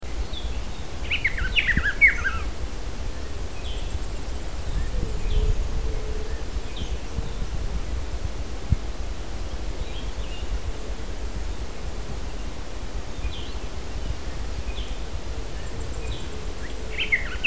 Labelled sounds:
Rufous-browed Peppershrike (Cyclarhis gujanensis)
- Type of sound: song
- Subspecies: insularis
- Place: Cozumel Island, Mexico
- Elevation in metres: 16